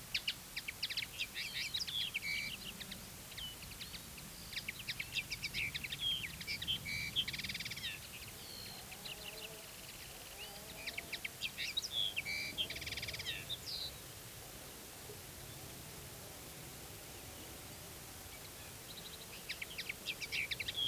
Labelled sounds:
Common Linnet (Linaria cannabina)
- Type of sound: song